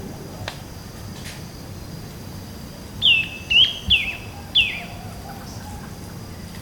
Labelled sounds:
Greenish Schiffornis (Schiffornis virescens)
- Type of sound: song
- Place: Parque Provincial Araucaria, San Pedro, Misiones, Argentina
- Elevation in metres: 550
- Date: 2019-03-25 18:30